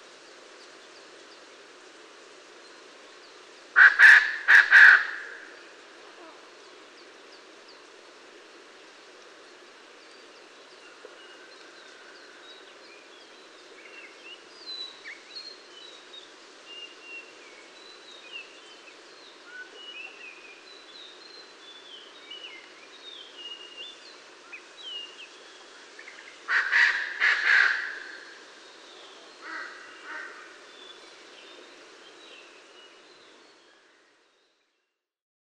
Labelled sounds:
Koklass Pheasant (Pucrasia macrolopha)